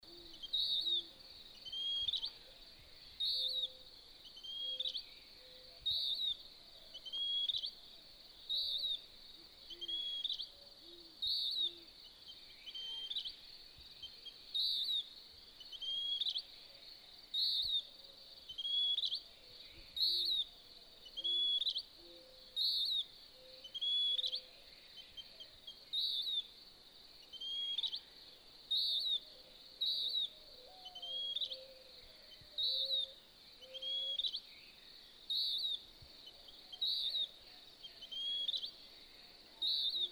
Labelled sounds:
Western Wood Pewee (Contopus sordidulus)
- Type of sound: dawn song
- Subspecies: veliei
- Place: Portal, Arizona, United States
- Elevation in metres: 1400
- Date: 2012-06-16 04:35
- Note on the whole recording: 2nd recording of this individual on this date, the 1st part of a divided cut; [after the fact, it sounds like that when the Brown-crested Flycatcher returned from singing its dawn song outside the riparian, and started regular calling, it influenced the Wood-Pewee to move near the end]